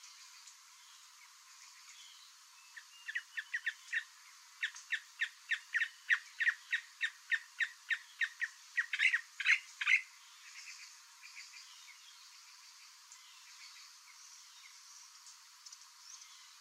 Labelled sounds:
Southern White-fringed Antwren (Formicivora grisea)